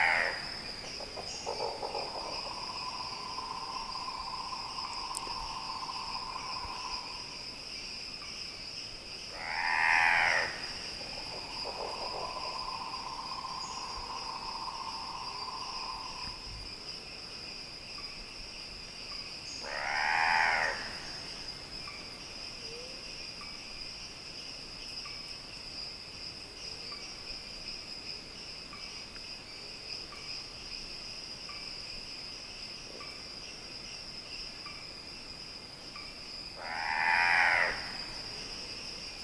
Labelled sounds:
Rusty-barred Owl (Strix hylophila)